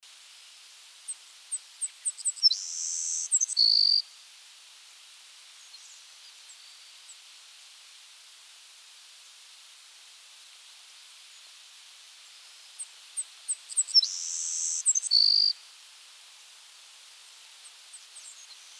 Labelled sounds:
Savannah Sparrow (Passerculus sandwichensis)
- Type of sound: song
- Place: Chapman Rd, Burlington, Kane County, Illinois, United States
- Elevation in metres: 280
- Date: 2016-07-09 07:24